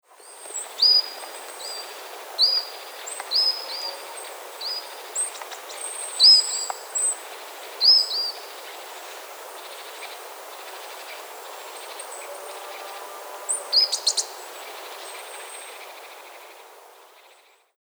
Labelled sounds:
Coal Tit (Periparus ater)
- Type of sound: call
- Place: Naturpark Stromberg-Heuchelberg, Baden-Württemberg, Germany
- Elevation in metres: 400
- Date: 2015-01-18